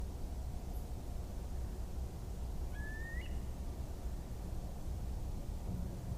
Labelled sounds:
Eurasian Curlew (Numenius arquata)
- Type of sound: flight call
- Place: Saint-Avertin, Indre-et-Loire, Centre-Val de Loire, France
- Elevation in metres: 80
- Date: 2020-07-08 04:05